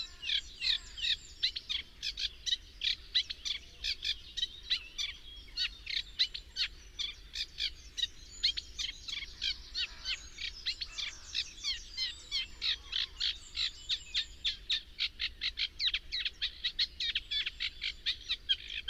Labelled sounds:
Eurasian Reed Warbler (Acrocephalus scirpaceus)
- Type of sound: song